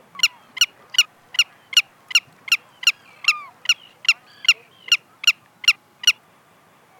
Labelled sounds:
Willet (Tringa semipalmata)
- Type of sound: call
- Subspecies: semipalmata
- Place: South Beach, Chatham, Barnstable County, Massachusetts, United States
- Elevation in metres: 0
- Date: 2010-08-07
- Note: Calls given by an adult standing on the beach